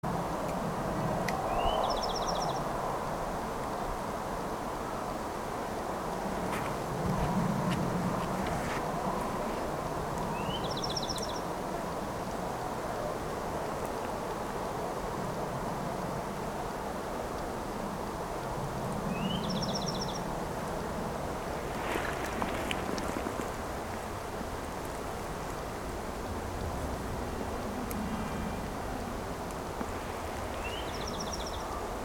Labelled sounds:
Yellow-browed Bunting (Emberiza chrysophrys)
- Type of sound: song
- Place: Yakutsk, Gorod Yakutsk, Sakha Republic, Russian Federation
- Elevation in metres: 200
- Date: 2021-06-02 15:30